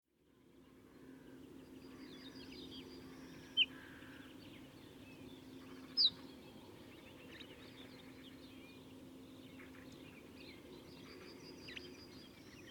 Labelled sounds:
Ortolan Bunting (Emberiza hortulana)
- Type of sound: alarm call, call
- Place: Mynämäki, Finland Proper, Finland
- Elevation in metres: 20
- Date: 2007-06-23 06:00